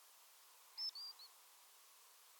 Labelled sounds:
Common Sandpiper (Actitis hypoleucos)
- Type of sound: nocturnal flight call
- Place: Ireland, Cork, County Cork
- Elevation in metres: 160
- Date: 2020-07-12 00:00